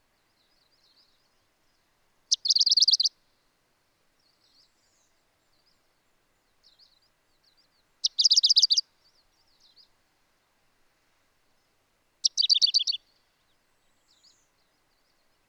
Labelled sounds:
Tickell's Leaf Warbler (Phylloscopus affinis)